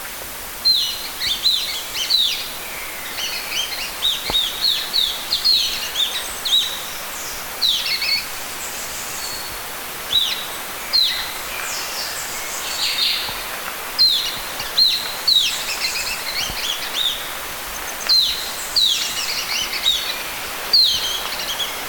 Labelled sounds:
Lesser Antillean Pewee (Contopus latirostris)
- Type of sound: song
- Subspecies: latirostris
- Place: Quilesse Forest Reserve, west of Micoud, St. Lucia, St Lucia
- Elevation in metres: 270
- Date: 1994-04-25
- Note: Two birds interacting